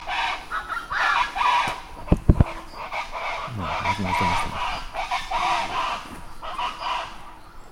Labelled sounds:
Rufous-headed Chachalaca (Ortalis erythroptera)
- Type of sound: call
- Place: Reserva El Tundo, Sozoranga, Loja, Ecuador
- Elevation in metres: 1700
- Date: 2020-02-07 09:04